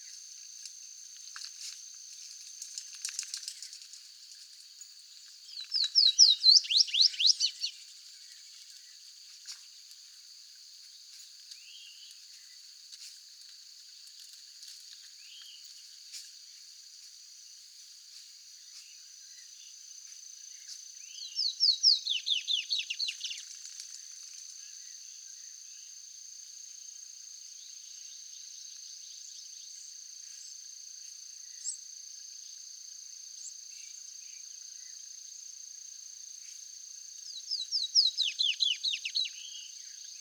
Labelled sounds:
Cinnamon-rumped Seedeater (Sporophila torqueola)
- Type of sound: song